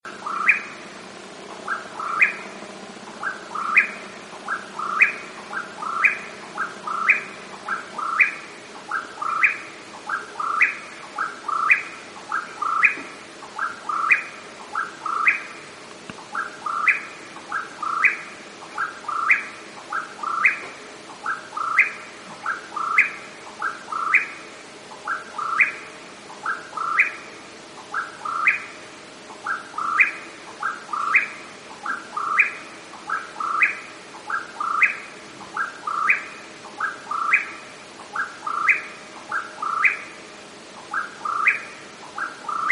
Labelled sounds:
Mexican Whip-poor-will (Antrostomus arizonae)
- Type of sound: song
- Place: San José del Rincón, Estado de México, Mexico
- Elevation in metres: 3200
- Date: 2012-04-28 20:34